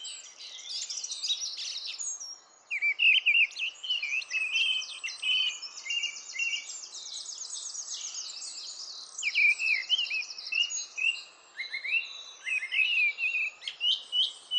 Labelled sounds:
Mistle Thrush (Turdus viscivorus)
- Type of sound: song